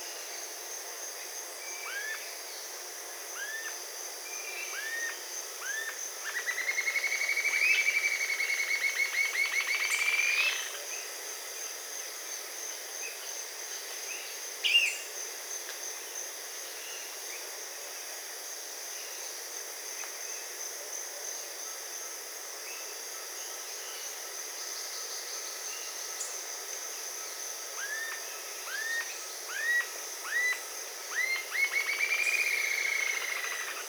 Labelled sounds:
Bluish-fronted Jacamar (Galbula cyanescens)
- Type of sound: duet